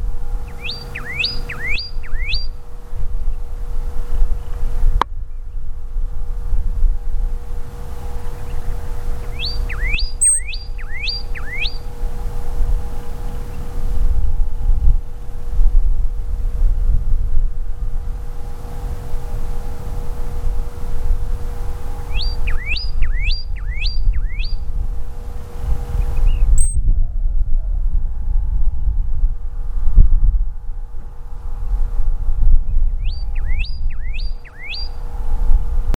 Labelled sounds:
Pyrrhuloxia (Cardinalis sinuatus)
- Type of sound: song